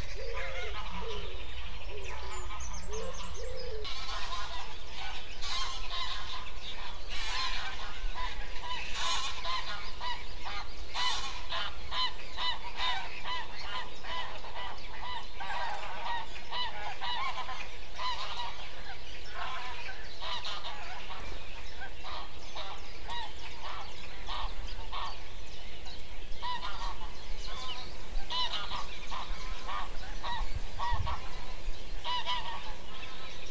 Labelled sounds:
Greylag Goose (Anser anser)